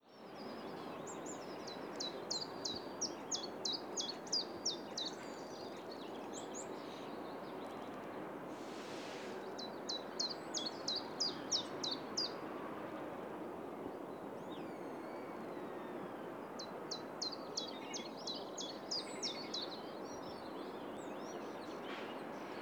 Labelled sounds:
Common Chiffchaff (Phylloscopus collybita)
- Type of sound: song
- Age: adult
- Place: Warszawa, Warszawa, mazowieckie, Poland
- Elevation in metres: 80
- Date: 2020-04-14 07:00
- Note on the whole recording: Riparian woodland. Singing form the tree top. 0 degrees Celsius